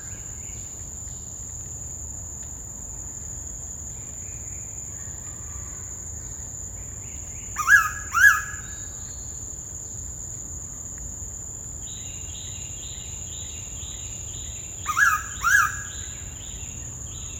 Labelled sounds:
Mangrove Pitta (Pitta megarhyncha)
- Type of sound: song